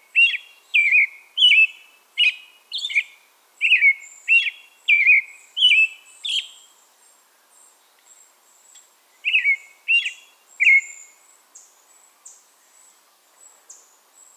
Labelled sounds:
American Robin (Turdus migratorius)